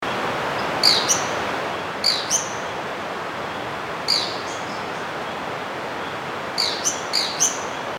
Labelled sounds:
Crested Ant Tanager (Habia cristata)
- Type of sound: call
- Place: Otun Quimbaya Reserve, Colombia
- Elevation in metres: 1900
- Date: 2014-03-09 09:00